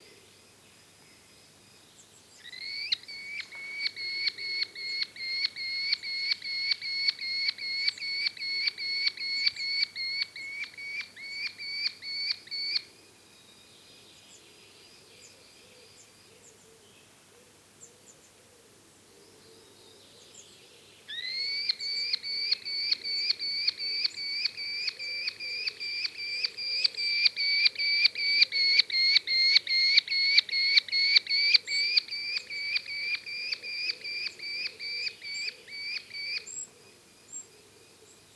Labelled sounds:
Merlin (Falco columbarius)
- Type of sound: begging call
- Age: juvenile
- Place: Kielder Forest, Northumberland, England, United Kingdom
- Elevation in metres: 200
- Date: 1987-07-05 07:00
- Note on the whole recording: fledged young distant begging perched. under licence